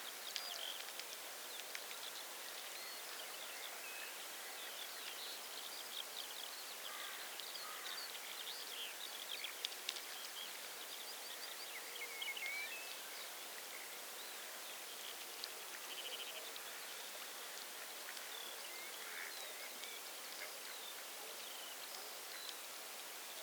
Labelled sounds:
Mallard (Anas platyrhynchos)